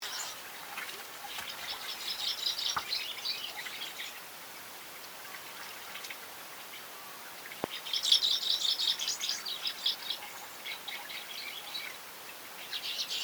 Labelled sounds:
Patagonian Yellow Finch (Sicalis lebruni)
- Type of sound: song
- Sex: male
- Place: Laguna LA4, Meseta Buenos Aires, Santa Cruz, Argentina
- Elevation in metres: 1400
- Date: 2018-01-09 11:00
- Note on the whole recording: 2 birds, possibly a male and female but also possibly two males countersinging. The two individuals were quite close to each other but I only got a really good look at one of them as the other was sort of hidden behind part of the cliff. Singing from a small cliff surrounding a lagoon in Patagonian steppe, about 10ft away